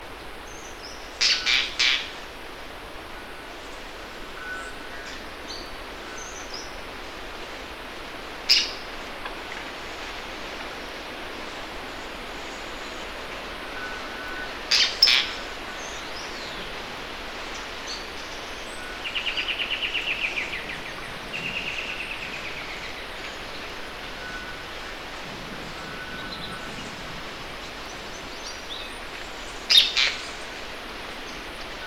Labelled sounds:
Scarlet-horned Manakin (Ceratopipra cornuta)
- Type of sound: song
- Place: Upper escalera, Bolivar, Venezuela
- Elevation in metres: 1000
- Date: 2002-08-01 10:00
- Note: ID certainty 100%. (Archiv. tape 157 side B track 15 seq. A)